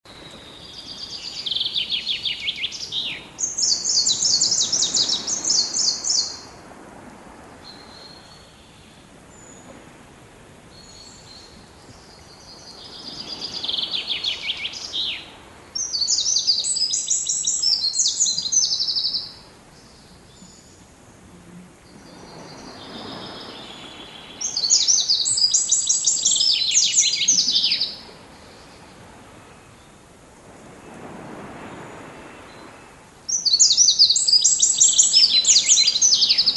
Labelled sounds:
Greenish Warbler (Phylloscopus trochiloides)
- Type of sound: call
- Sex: male
- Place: Vitmunds nakke, Møns klint, Denmark
- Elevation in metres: 100
- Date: 2009-07-04
- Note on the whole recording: Peregrine Falcons calling in the backgound